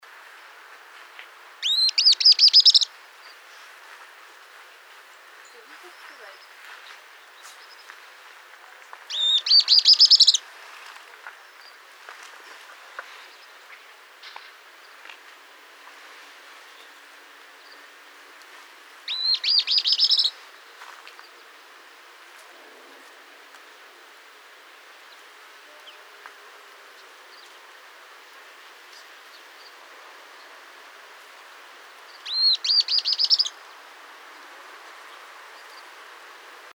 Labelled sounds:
Rusty-fronted Canastero (Asthenes ottonis)
- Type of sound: song
- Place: Lagunas de Huacarpay, Cusco, Peru
- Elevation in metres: 2800
- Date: 2011-11-12 11:10
- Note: Response to playback from a different bird than XC91312. Bird unseen at time of recording, but perched about 2-3m up in small trees near restaurant on E end of large lake. Arid scrub and plantings